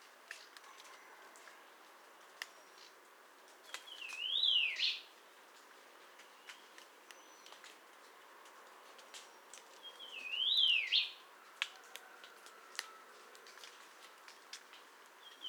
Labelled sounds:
Sunda Bush Warbler (Horornis vulcanius)
- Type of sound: song